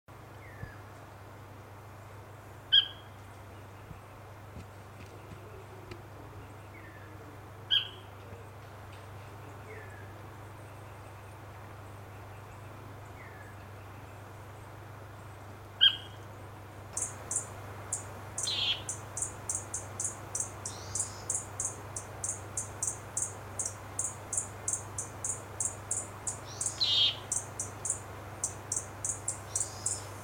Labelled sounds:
Unicolored Tapaculo (Scytalopus unicolor)
- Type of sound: call, song
- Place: Bosque Cachil, Peru
- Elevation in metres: 2500
- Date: 2010-07-23
- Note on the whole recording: all cuts in response to layback. first cut, 'keep' calls; second cut, 'bzzu' calls; last cut, song